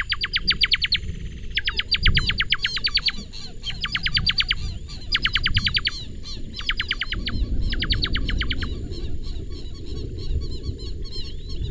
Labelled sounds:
Black-capped Donacobius (Donacobius atricapilla)